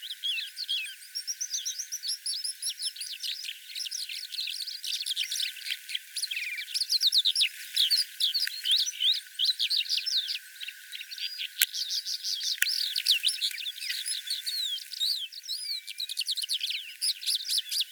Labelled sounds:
White-winged Lark (Alauda leucoptera)
- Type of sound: song